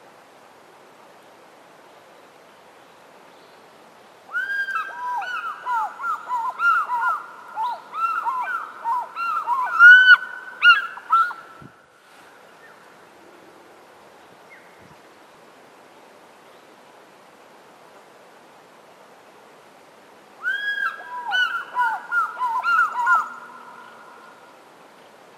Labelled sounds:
African Fish Eagle (Haliaeetus vocifer)